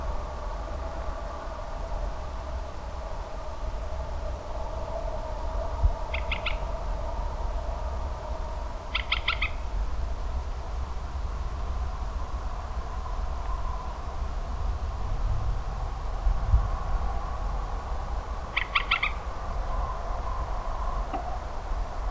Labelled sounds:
Common Moorhen (Gallinula chloropus)
- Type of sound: nocturnal flight call
- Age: adult
- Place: Uppsala, Uppsala län, Sweden
- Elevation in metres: 20
- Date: 2024-04-08 22:00